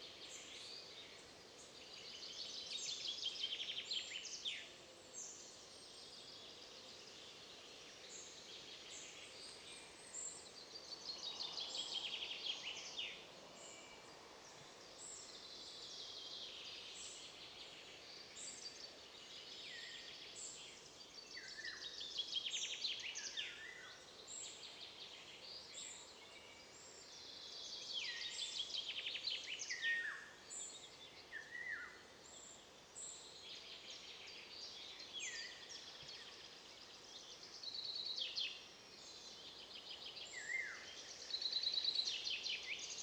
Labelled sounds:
Eurasian Golden Oriole (Oriolus oriolus)
- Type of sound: song